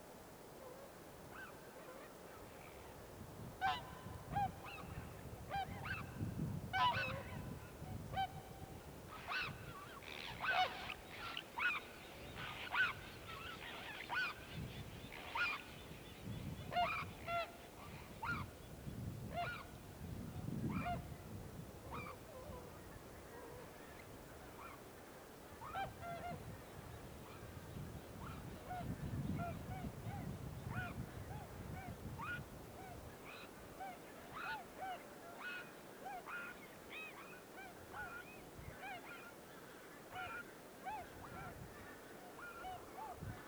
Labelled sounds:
Tundra Swan (Cygnus columbianus)
- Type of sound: flight call
- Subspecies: bewickii
- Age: adult, juvenile
- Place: Gmina Góra (near Nowa Wioska), Góra County, Lower Silesian Voivodeship, Poland
- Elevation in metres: 80
- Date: 2023-01-22 09:48
- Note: Small gravel pit with water adjacent to coniferous forest and farmland. Flock of 226 C.cygnus on water and filed. 8 C.columbianus bewickii (5 adults and 3 imm.) in flight . Windy. No edit. The same birds as on XC819941